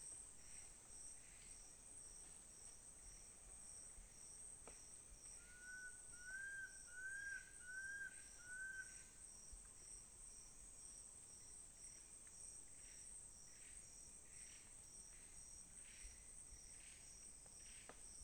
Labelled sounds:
Fasciated Antshrike (Cymbilaimus lineatus)
- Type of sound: song